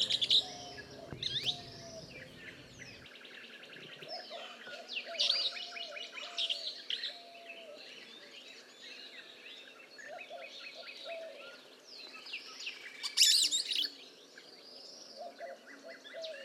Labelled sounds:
Sulphur-bellied Flycatcher (Myiodynastes luteiventris)